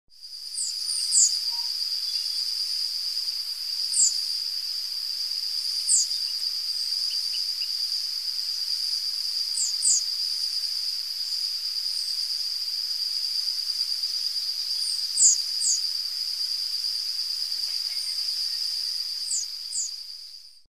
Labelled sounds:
Black-capped Tanager (Stilpnia heinei)
- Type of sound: call
- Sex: male
- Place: Pichincha: Mindo area, Ecuador
- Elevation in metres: 1600